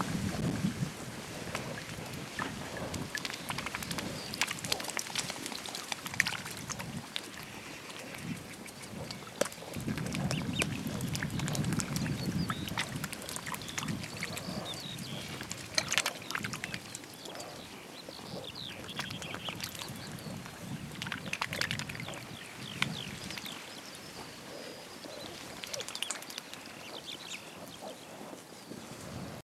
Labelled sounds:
Mute Swan (Cygnus olor)
- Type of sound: call